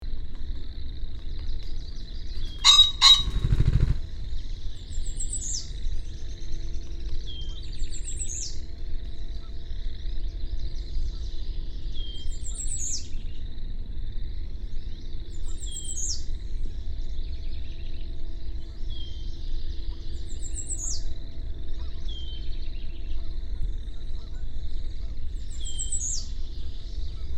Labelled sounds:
Common Pheasant (Phasianus colchicus)
- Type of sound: call, song
- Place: Murphy-Hanrehan Park Reserve, Dakota, Minnesota, United States
- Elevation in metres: 300
- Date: 2014-05-25 07:00
- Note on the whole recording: Two widely-spaced calls from displaying pheasant at edge of prairie on the other side of the wooded grove from me. First call at 0:02, second at 3:06. Each call was accompanied by a jump into the air and fluttering wings (which I could barely see through the trees). Recorded with parabolic reflector and Sony PCM-M10. Lower frequencies amplified slightly to compensate for effect of parabolic reflector